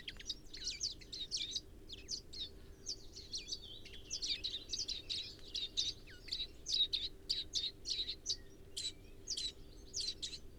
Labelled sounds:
Common Linnet (Linaria cannabina)
- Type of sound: call